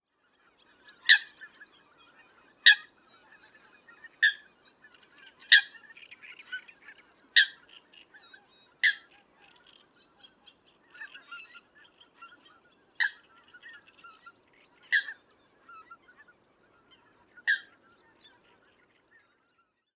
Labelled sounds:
Eurasian Coot (Fulica atra)
- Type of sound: call
- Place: Aardlapalu, Kastre Rural Municipality, Tartu maakond, Estonia
- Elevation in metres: 30
- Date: 2021-05-06 07:00